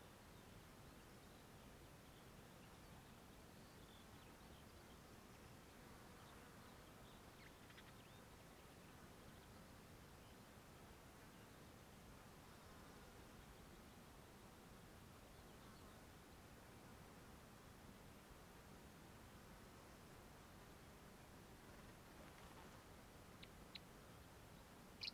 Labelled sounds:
Corn Bunting (Emberiza calandra)
- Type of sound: song